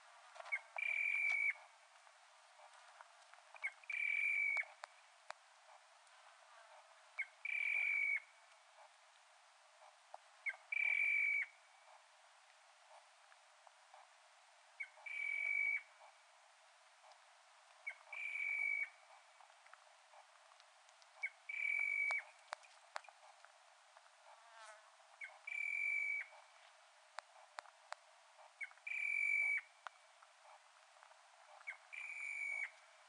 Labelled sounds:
Chachapoya Antpitta (Grallaria gravesi)
- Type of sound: song